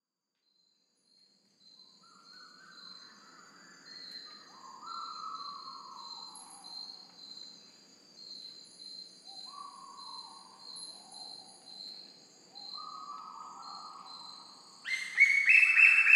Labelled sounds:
Black-billed Koel (Eudynamys melanorhynchus)
- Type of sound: call
- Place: Sulawesi: Tangkoko lowlands, Indonesia
- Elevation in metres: 30
- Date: 2018-05-05 04:30
- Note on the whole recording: Calling pre-dawn